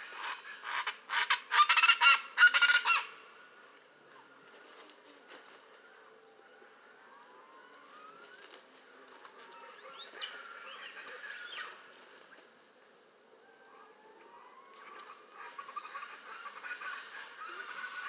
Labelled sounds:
Rufous-bellied Chachalaca (Ortalis wagleri)